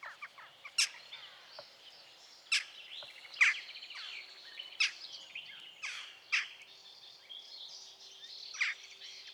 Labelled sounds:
Western Jackdaw (Coloeus monedula)
- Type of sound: flight call
- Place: Arrondissement de Montbard (near Chassey), Côte-d'Or, Bourgogne-Franche-Comté, France
- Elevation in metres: 320
- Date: 2023-06-02 07:30
- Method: in the hand